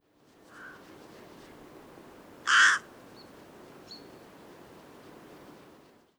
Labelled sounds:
Rook (Corvus frugilegus)
- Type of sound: flight call
- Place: Tartu, Tartu City, Tartu maakond, Estonia
- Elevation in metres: 70
- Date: 2021-08-11 07:30